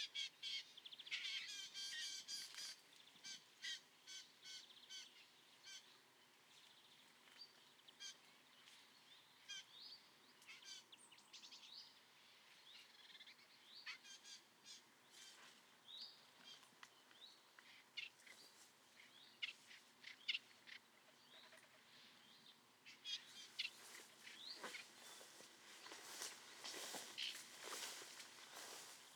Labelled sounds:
Eurasian Reed Warbler (Acrocephalus scirpaceus)